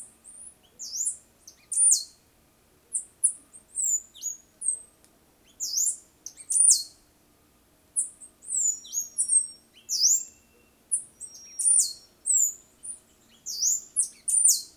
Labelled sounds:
Grey-browed Brushfinch (Arremon assimilis)